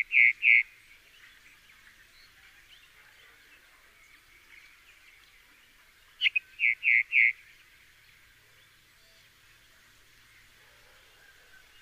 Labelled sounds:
Madagascar Swamp Warbler (Acrocephalus newtoni)